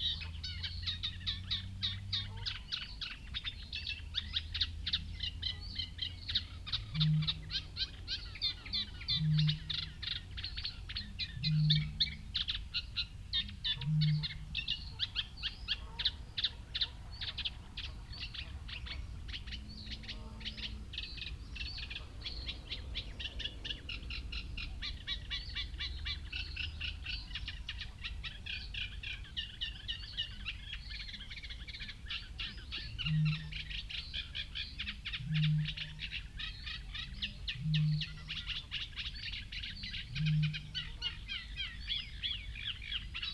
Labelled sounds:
Eurasian Bittern (Botaurus stellaris)
- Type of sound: song